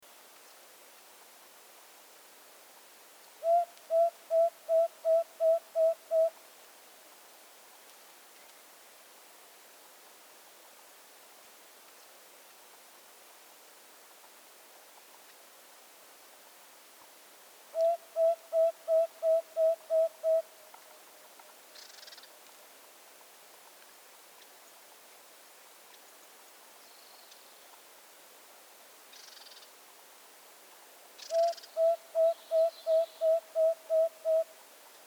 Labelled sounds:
Acacia Pied Barbet (Tricholaema leucomelas)
- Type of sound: song
- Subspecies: centralis
- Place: R358 North of Pofadder, South Africa
- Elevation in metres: 700
- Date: 2019-10-26 06:03